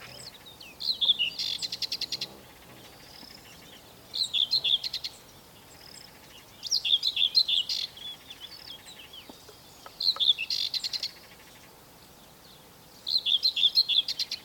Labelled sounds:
Common Whitethroat (Curruca communis)